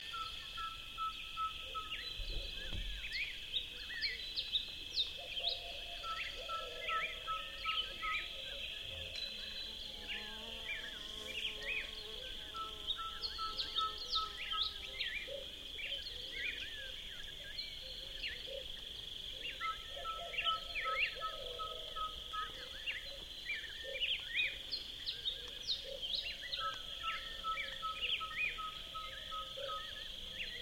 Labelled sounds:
Colima Pygmy Owl (Glaucidium palmarum)
- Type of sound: song
- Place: San Pedro La Junta, Puebla, Mexico
- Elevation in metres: 1100
- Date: 2016-07-15 09:00